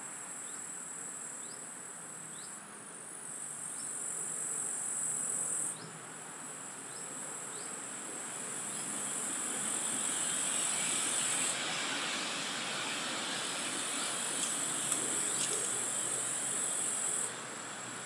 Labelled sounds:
Common Chiffchaff (Phylloscopus collybita)
- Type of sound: call